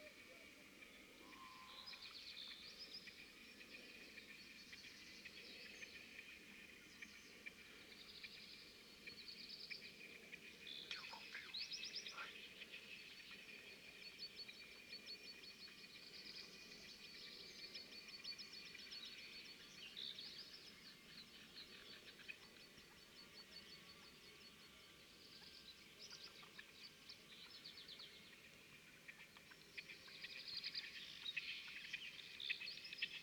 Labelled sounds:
Rock Partridge (Alectoris graeca)
- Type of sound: song